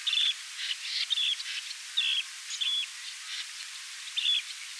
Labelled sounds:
Dunlin (Calidris alpina)
- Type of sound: call
- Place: Wetteraukreis (near Echzell), Darmstadt, Hessen, Germany
- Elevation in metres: 120
- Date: 2017-09-03 07:00